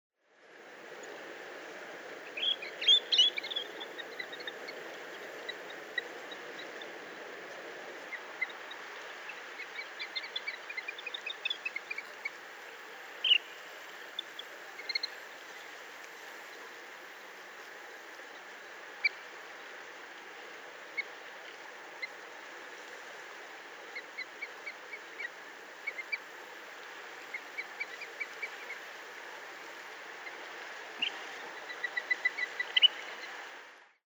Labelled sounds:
Least Sandpiper (Calidris minutilla)
- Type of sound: call
- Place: Biolab Road, Canaveral National Seashore, Brevard County, Florida, United States
- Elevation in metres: 0
- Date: 2013-07-16 08:25
- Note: Least Sandpiper calls among a spread out feeding flock of mostly Least Sandpipers